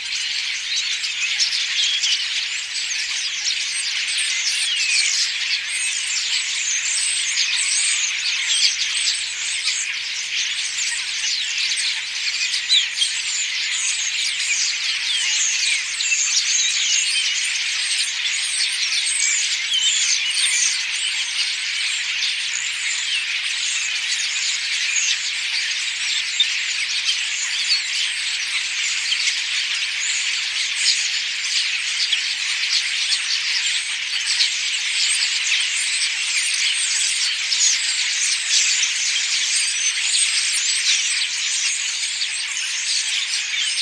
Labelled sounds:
Common Starling (Sturnus vulgaris)
- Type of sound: song